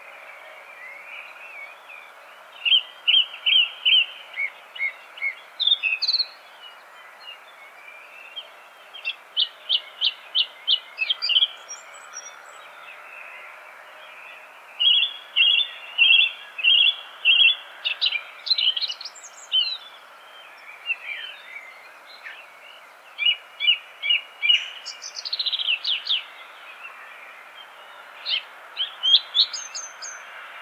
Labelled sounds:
Song Thrush (Turdus philomelos)
- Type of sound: song